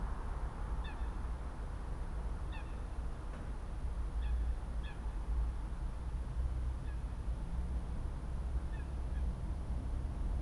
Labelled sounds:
Eurasian Coot (Fulica atra)
- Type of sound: flight call, nocturnal flight call
- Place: Dresden, Dresden, Sachsen, Germany
- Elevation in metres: 110
- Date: 2019-05-13 23:48